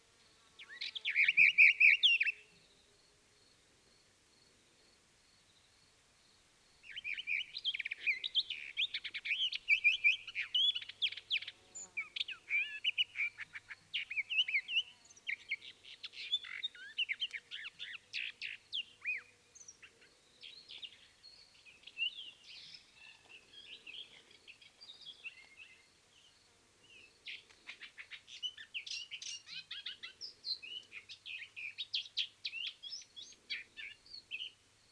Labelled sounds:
Western Orphean Warbler (Curruca hortensis)
- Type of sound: song
- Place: Province de Boulemane, Fès-Meknès, Morocco
- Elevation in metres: 1100
- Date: 2019-05-12 06:00